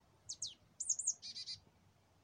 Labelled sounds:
Marsh Tit (Poecile palustris)
- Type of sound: call
- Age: adult
- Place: Kupina, Općina Oprisavci, Brodsko-posavska županija, Croatia
- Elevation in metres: 80
- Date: 2019-10-08 13:30